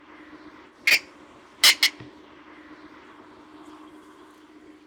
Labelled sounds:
Little Bittern (Ixobrychus minutus)
- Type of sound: alarm call, call, chuckle
- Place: Saint-Laurent-d'Aigouze, Gard, Occitanie, France
- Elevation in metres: 0
- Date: 2017-08-05 07:00